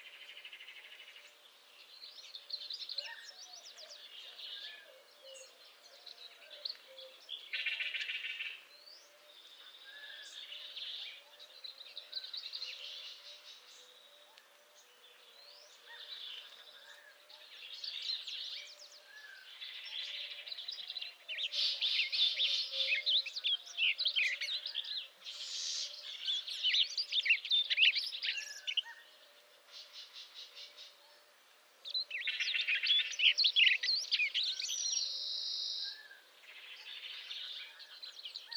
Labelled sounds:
Warbling Vireo (Vireo gilvus)